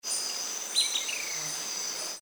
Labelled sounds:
Round-tailed Manakin (Ceratopipra chloromeros)
- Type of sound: call
- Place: Pantiacolla Lodge, Madre de Dios, Peru
- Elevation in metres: 420
- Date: 2019-09-27 12:21
- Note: Same individual featured in XC544885